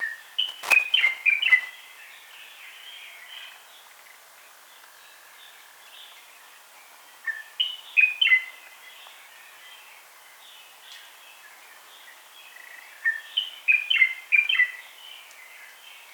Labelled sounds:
Light-vented Bulbul (Pycnonotus sinensis)
- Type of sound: song
- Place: 東引介壽堂, Taiwan
- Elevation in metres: 60
- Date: 2022-04-22 05:30